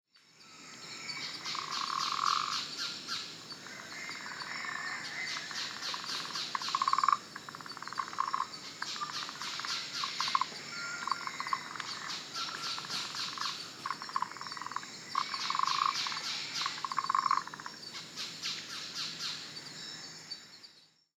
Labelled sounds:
Fringed Tree Frog (Ranoidea eucnemis)
- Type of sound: advertisement call
- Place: Kutini-Payamu (Iron Range) National Park (CYPAL) (near Iron Range), Cook Shire, Queensland, Australia
- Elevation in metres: 40
- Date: 2018-08-30 04:00